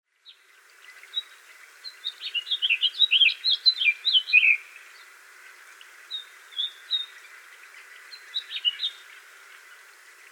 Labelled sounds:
House Finch (Haemorhous mexicanus)
- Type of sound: song
- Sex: male
- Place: Sillery, Communauté-Urbaine-de-Québec, Québec, Canada
- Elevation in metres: 50
- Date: 2014-04-04 13:21
- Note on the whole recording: Habitat: suburban